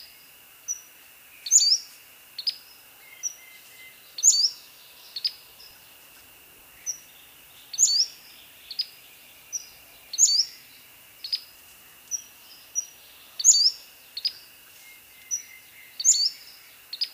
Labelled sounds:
Pacific-slope Flycatcher (Empidonax difficilis)
- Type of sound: dawn song